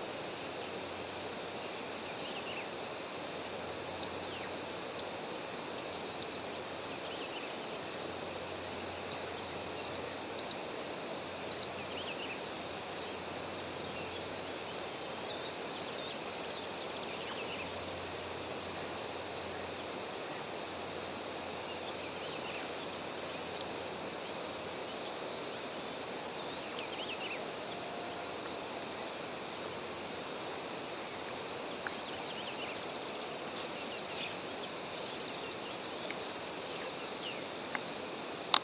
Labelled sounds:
Spectacled Parrotlet (Forpus conspicillatus)